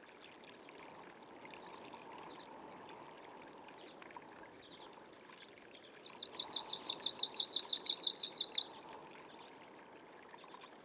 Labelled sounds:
Arctic Warbler (Phylloscopus borealis)
- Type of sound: song